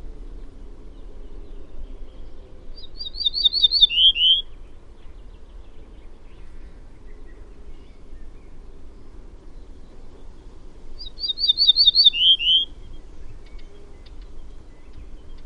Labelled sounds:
Ortolan Bunting (Emberiza hortulana)
- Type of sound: song